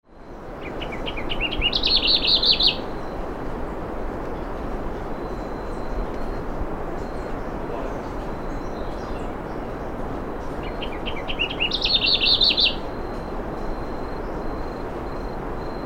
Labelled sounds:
Two-banded Warbler (Myiothlypis bivittata)
- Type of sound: Song
- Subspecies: bivittata
- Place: San Pedro, Manu Road, Cusco, Peru
- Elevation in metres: 1400
- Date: 2009-04-14 06:05
- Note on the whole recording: 2 birds (pres. pair)